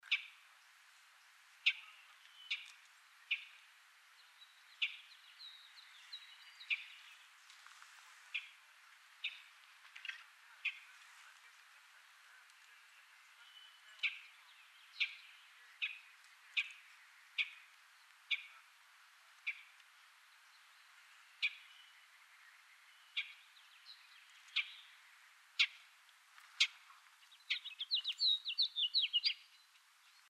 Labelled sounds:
Scott's Oriole (Icterus parisorum)
- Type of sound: call
- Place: Oasis Punta San Pedro, Baja California Sur, Mexico
- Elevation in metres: 20
- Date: 2019-02-20 09:07
- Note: adult male calling from the fan palms, then calling in flight as it departed after 0:27